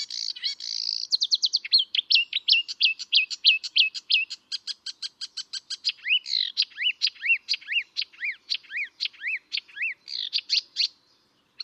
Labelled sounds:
Marsh Warbler (Acrocephalus palustris)
- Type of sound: song